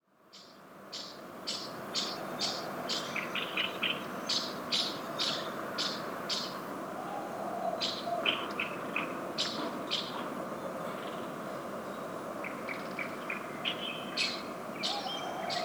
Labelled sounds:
Pale Thrush (Turdus pallidus)
- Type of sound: alarm call, call
- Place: Tianlin Community, Shanghai, China
- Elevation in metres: 10
- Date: 2022-12-18 07:05